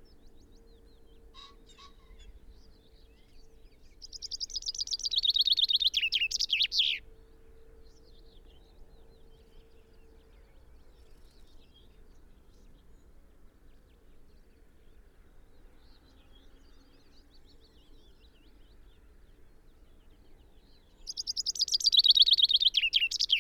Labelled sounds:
Common Chaffinch (Fringilla coelebs)